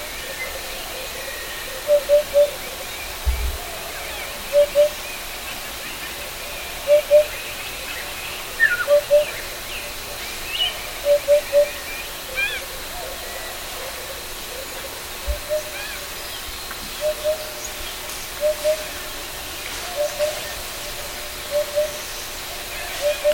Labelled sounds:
Eurasian Hoopoe (Upupa epops)
- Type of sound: song